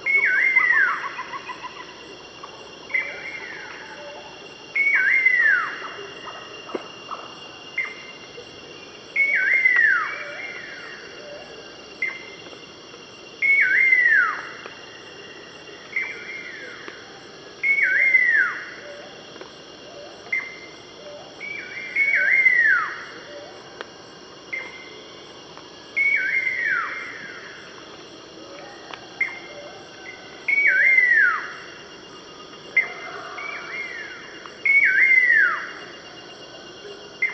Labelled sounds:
Great Eared Nightjar (Lyncornis macrotis)
- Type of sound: song